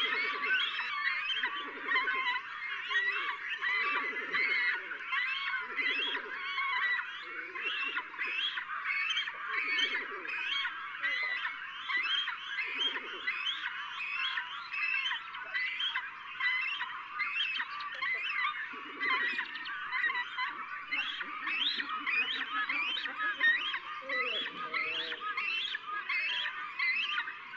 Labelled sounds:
Great Cormorant (Phalacrocorax carbo)